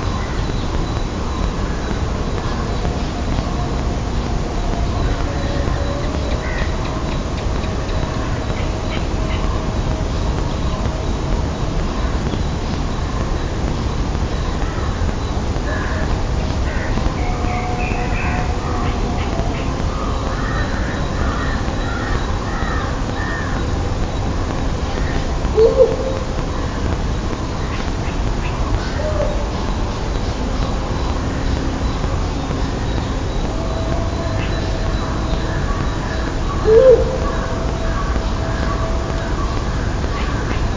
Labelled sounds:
Mottled Wood Owl (Strix ocellata)
- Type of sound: call